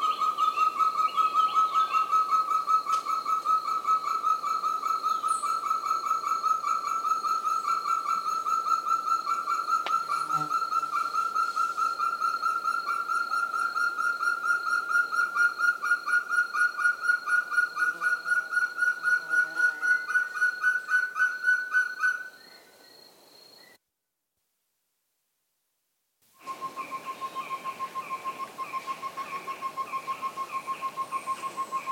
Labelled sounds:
Schwartz's Antthrush (Chamaeza turdina)
- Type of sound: song